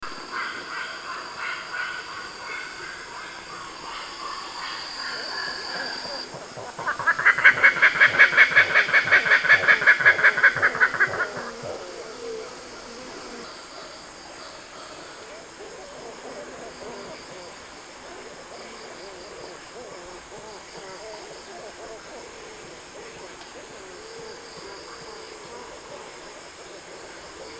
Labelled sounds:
Invisible Rail (Habroptila wallacii)
- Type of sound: song
- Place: Lolobata National Park, Binagara Halmahera, Indonesia
- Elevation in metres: 190
- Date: 2015-01-04 17:50